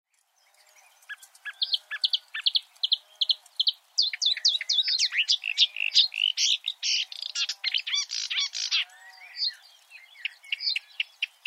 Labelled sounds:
Marsh Warbler (Acrocephalus palustris)
- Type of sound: song
- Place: Buytenpark west, Zoetermeer, ZH, Netherlands
- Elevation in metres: -5
- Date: 2014-06-26 04:55